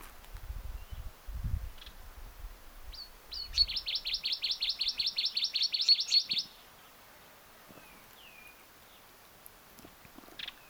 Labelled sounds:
Barratt's Warbler (Bradypterus barratti)
- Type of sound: call